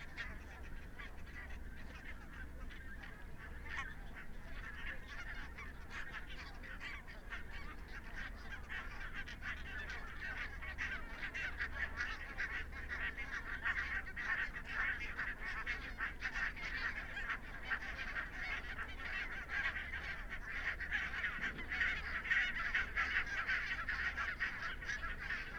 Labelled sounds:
Barnacle Goose (Branta leucopsis)